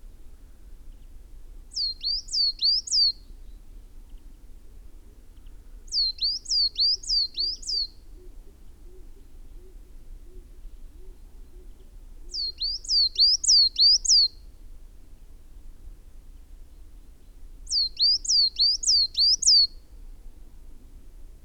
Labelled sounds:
Coal Tit (Periparus ater)
- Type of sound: song